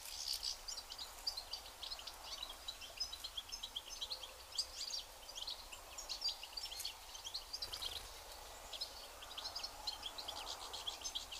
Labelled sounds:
European Goldfinch (Carduelis carduelis)